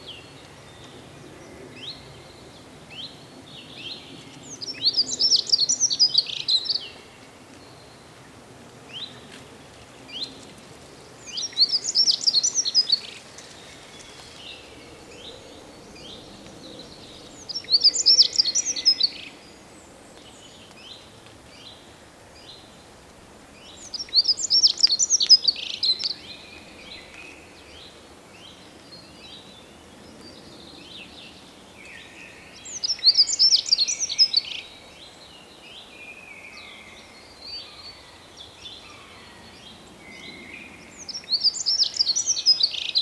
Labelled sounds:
Dunnock (Prunella modularis)